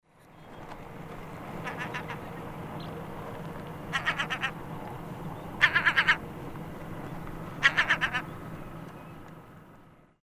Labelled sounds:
Kelp Gull (Larus dominicanus)
- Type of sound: alarm call
- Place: Guayas: "Ecuasal", near Salinas, Santa Elena Peninsula, Ecuador
- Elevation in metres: 10
- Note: Moore et al. 2013: Bird Sounds of Ecuador DVD May also give a long call both from the ground and in flight, as well as other calls (B. Haase)